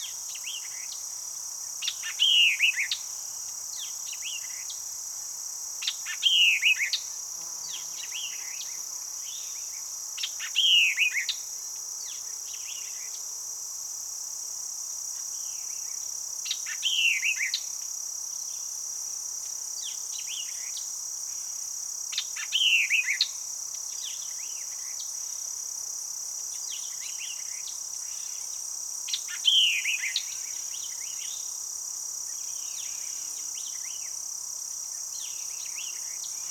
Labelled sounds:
White-eyed Vireo (Vireo griseus)
- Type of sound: song